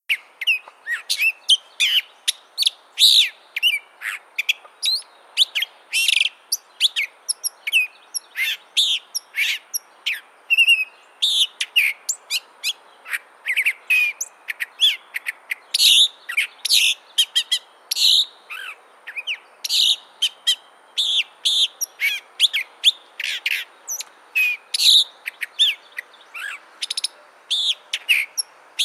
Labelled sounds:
Long-billed Thrasher (Toxostoma longirostre)
- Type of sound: song
- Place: Northwest Vista College, San Antonio, TX, United States
- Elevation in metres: 280
- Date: 2011-03-13 13:30
- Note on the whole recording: High pass filtered at 1000K for traffic noise